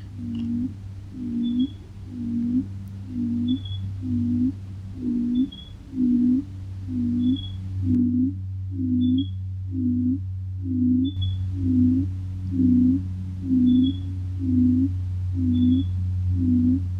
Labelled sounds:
Painted Buttonquail (Turnix varius)
- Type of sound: song
- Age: adult
- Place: Cuumbeun Nature Reserve (near Carwoola), Queanbeyan–Palerang Regional Council, New South Wales, Australia
- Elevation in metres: 800
- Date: 2022-11-09 10:00
- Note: Booming song. Right near the path in grassy woodlands. Warm and overcast